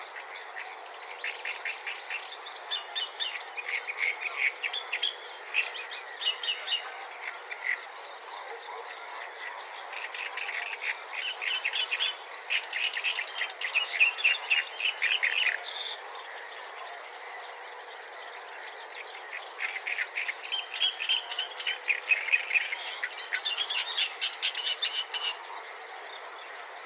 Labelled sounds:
Zitting Cisticola (Cisticola juncidis)
- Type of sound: song